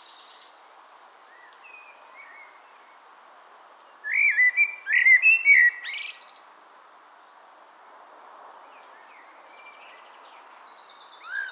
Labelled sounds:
Common Blackbird (Turdus merula)
- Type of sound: song